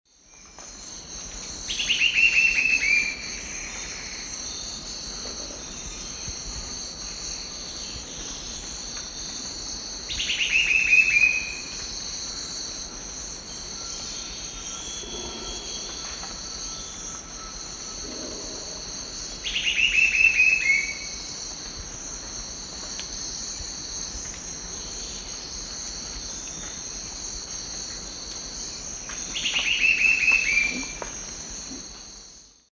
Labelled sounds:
Red-billed Scythebill (Campylorhamphus trochilirostris)
- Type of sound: song
- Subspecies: napensis
- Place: Orellana: 'Maxus' road km 37 (27 km SSE Pompeya), Ecuador
- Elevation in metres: 275